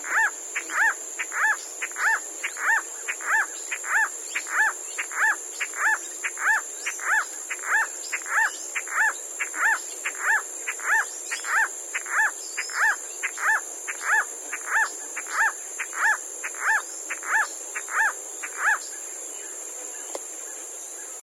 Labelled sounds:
Rio Branco Antbird (Cercomacra carbonaria)
- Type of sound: song